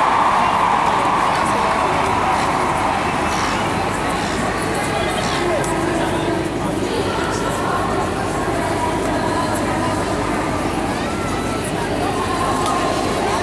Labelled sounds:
Silver Gull (Chroicocephalus novaehollandiae)
- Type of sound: call